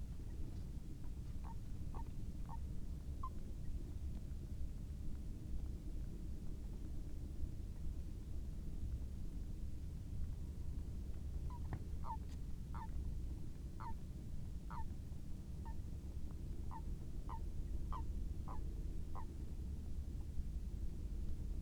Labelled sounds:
Common Toad (Bufo bufo)
- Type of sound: advertisement call